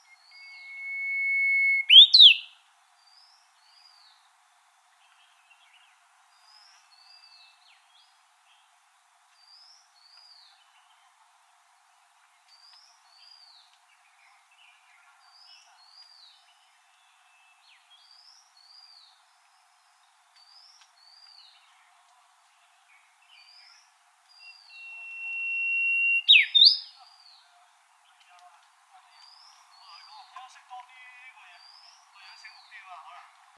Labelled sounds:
Brown-flanked Bush Warbler (Horornis fortipes)
- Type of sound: song